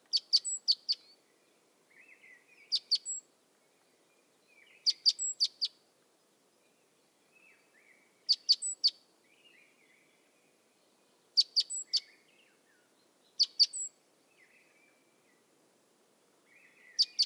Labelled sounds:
Great Tit (Parus major)
- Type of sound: call